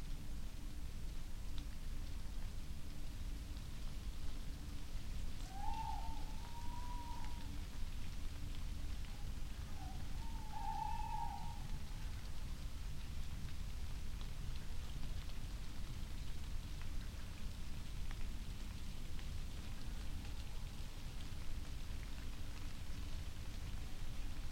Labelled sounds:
Tawny Owl (Strix aluco)
- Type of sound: call